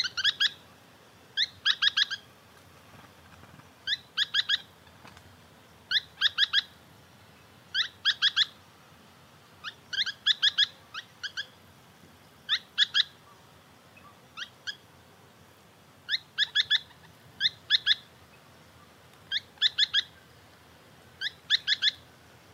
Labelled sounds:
Spix's Spinetail (Synallaxis spixi)